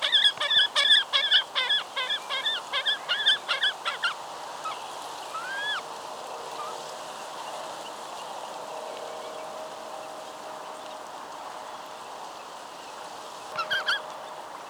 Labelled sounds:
Horned Grebe (Podiceps auritus)
- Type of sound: call, song
- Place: Northeastern Region, Iceland
- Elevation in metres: 40
- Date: 2018-07-27 06:00